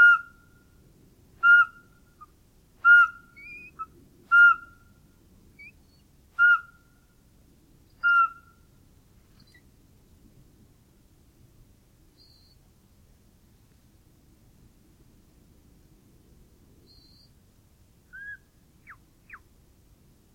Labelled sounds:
Eurasian Pygmy Owl (Glaucidium passerinum)